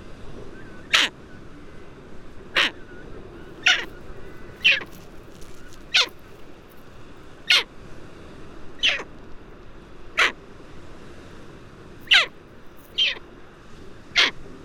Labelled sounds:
Chilean Skua (Stercorarius chilensis)
- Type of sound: call